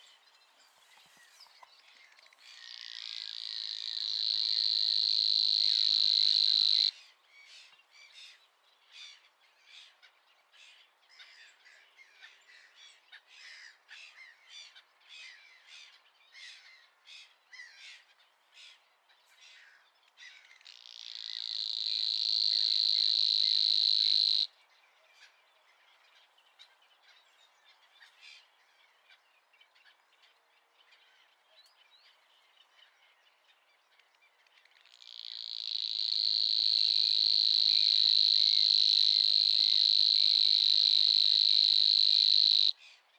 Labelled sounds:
Savi's Warbler (Locustella luscinioides)
- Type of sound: song
- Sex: male
- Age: adult
- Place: Bernissart, Hainaut, Wallonie, Belgium
- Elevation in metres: 20
- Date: 2020-05-08 08:30